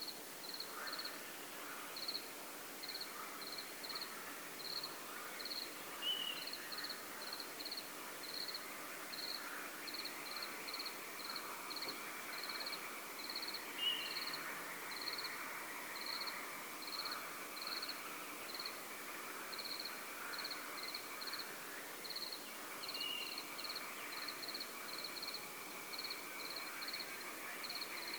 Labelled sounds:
Water Rail (Rallus aquaticus)